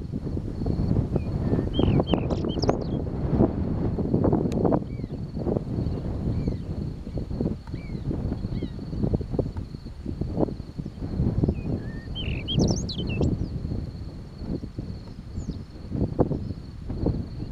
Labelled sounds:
Whinchat (Saxicola rubetra)
- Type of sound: song